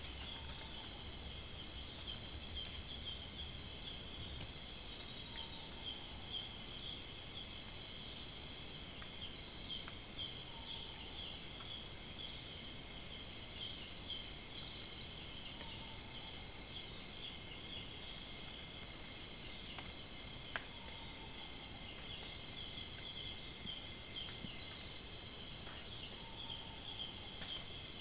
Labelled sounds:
Latham's Francolin (Peliperdix lathami)
- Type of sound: song
- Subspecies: lathami
- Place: Mont Béro, Guinea
- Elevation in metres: 1000
- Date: 2022-03-13 22:30
- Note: ID F. Dowsett-Lemaire